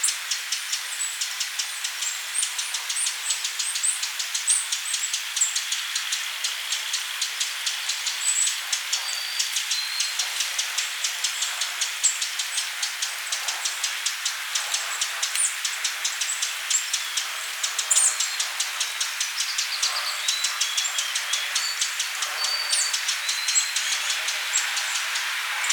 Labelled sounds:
Winter Wren (Troglodytes hiemalis)
- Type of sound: call